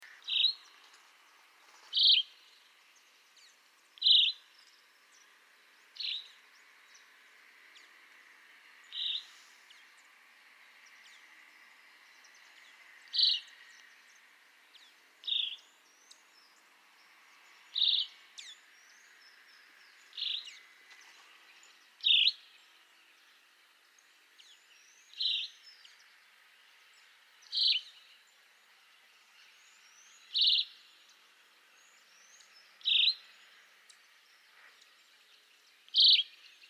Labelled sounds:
Chivi Vireo (Vireo chivi)
- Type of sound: song
- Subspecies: chivi
- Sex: male
- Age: adult
- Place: Reserva Paraba Frente Roja (Armonia), Departamento de Cochabamba, Bolivia
- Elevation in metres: 1500
- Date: 2021-11-21 06:18
- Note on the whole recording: from the crown of a 7m tree on top of a hill; inerval shortened at 1:03 by 15 seconds; best after 1:06